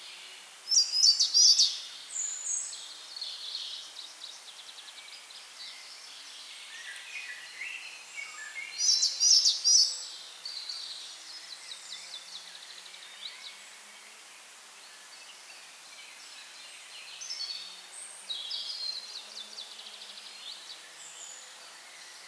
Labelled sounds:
Semicollared Flycatcher (Ficedula semitorquata)
- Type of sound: song
- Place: Primorski (near Varna), Varna Municipality, Varna, Bulgaria
- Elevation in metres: 150
- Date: 2016-05-13 14:00
- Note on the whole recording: Male guarding nest hole